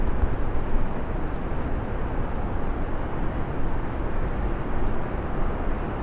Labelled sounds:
Giant Hummingbird (Patagona gigas)
- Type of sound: call, flight call
- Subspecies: peruviana
- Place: Quito, Salazar Gomez and Martinez Mera, Batan Alto, near entrance to Parque Metropolitano Guanguiltagua, Ecuador
- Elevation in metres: 2800
- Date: 2014-07-25 09:55
- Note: • this aggressive call mentioned in Fjeldsa & Krabbe, Birds of High Andes • recording unmodified • home yard garden, lawn with tall ornamental palm, other trees and shrubs and lawn • 3 individuals in flight display over palm then flying straight up and off • all 3 in adult plumage • sunny morning with a little wind